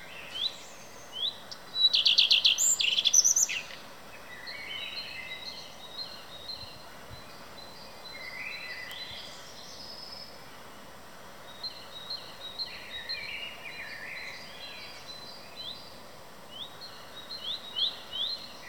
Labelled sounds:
Common Redstart (Phoenicurus phoenicurus)